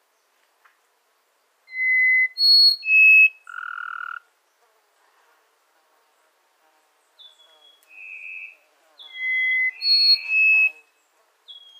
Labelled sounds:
Chestnut-breasted Wren (Cyphorhinus thoracicus)
- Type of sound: song